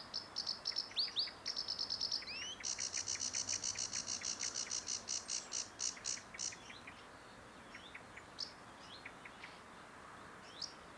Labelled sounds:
Sedge Warbler (Acrocephalus schoenobaenus)
- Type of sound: song